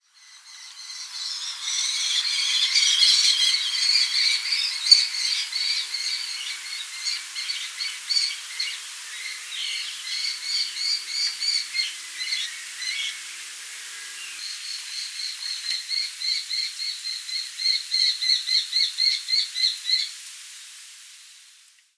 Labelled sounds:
Common Kestrel (Falco tinnunculus)
- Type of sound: begging call
- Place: Torretta Veneta, Verona, Veneto, Italy
- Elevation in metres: 10
- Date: 2018-06-16 11:00